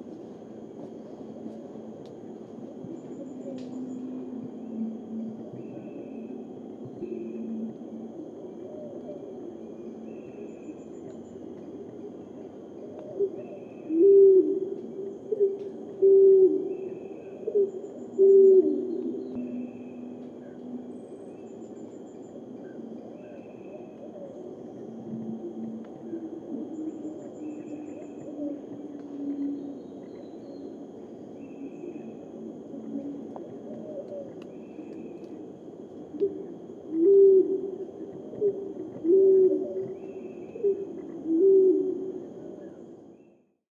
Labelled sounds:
Scaled Pigeon (Patagioenas speciosa)
- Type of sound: song